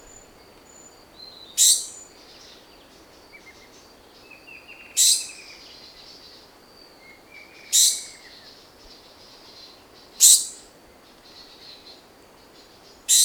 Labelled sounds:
Black-cheeked Gnateater (Conopophaga melanops)
- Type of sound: call
- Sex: male
- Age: adult
- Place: Bertioga, Bertioga, São Paulo, Brazil
- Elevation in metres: 10
- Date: 2020-01-20 09:00